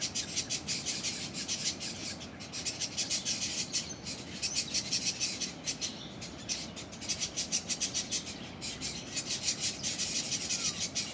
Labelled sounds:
Brown Honeyeater (Lichmera indistincta)
- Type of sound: call